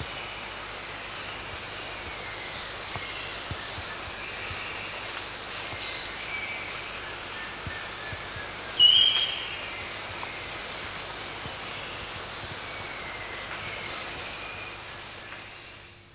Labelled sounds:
Grey-tailed Piha (Snowornis subalaris)
- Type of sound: call